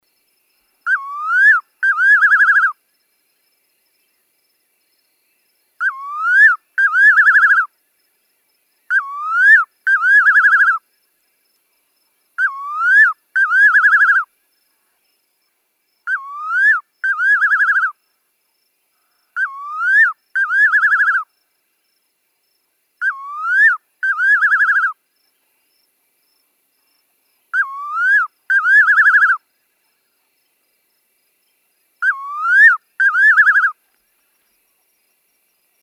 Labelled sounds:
Fiery-necked Nightjar (Caprimulgus pectoralis)
- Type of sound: song
- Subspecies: pectoralis
- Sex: male
- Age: adult
- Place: Greater Plettenberg Bay (near Plettenberg Bay), South Cape DC, Western Cape, South Africa
- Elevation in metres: 80
- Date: 1964-12-23 02:30